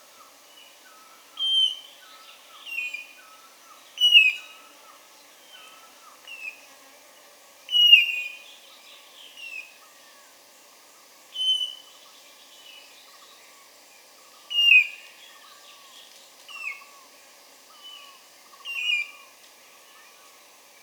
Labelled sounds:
Silver-breasted Broadbill (Serilophus lunatus)
- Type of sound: call